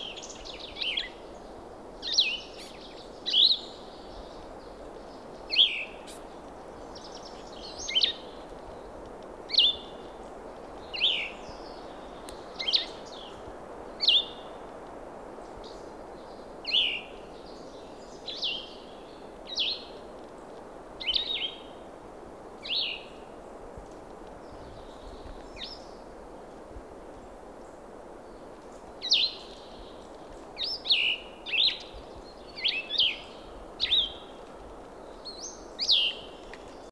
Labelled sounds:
Cassin's Vireo (Vireo cassinii)
- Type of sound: song